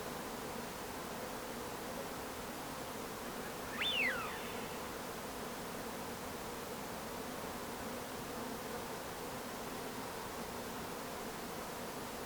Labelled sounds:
Eurasian Wigeon (Mareca penelope)
- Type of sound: song